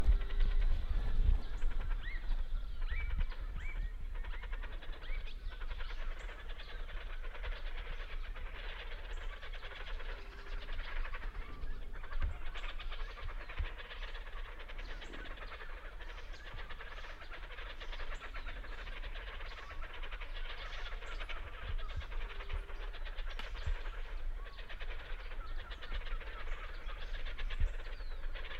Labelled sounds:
Chaco Chachalaca (Ortalis canicollis)
- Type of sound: call
- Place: Laguna Kaukaya, Cordillera, Santa Cruz Department, Bolivia
- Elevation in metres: 950
- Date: 2021-07-13 06:45
- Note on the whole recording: a group of Chaco Chachalacas, communicating?